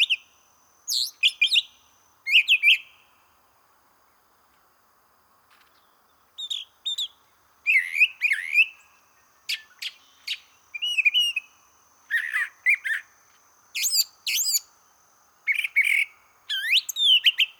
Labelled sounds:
Brown Thrasher (Toxostoma rufum)
- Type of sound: song